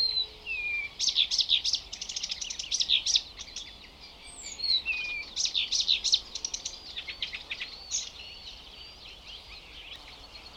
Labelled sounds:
Blyth's Reed Warbler (Acrocephalus dumetorum)
- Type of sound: song